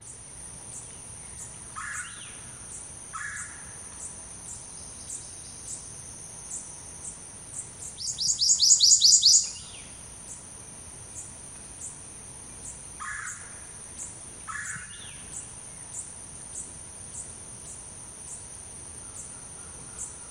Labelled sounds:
Prothonotary Warbler (Protonotaria citrea)
- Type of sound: song
- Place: Kountze, Hardin County, Texas, United States
- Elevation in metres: 30
- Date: 2017-06-24 08:00